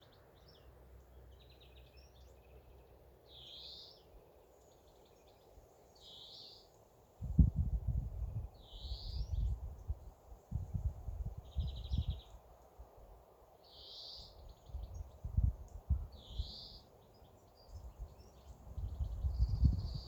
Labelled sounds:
European Greenfinch (Chloris chloris)
- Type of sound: song
- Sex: male
- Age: adult
- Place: Casali del Manco, Province of Cosenza, Calabria, Italy
- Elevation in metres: 1400
- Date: 2022-03-24 10:25